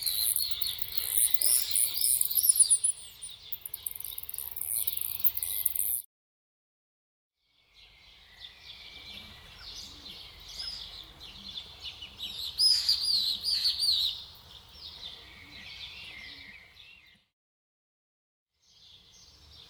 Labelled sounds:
Pallid Swift (Apus pallidus)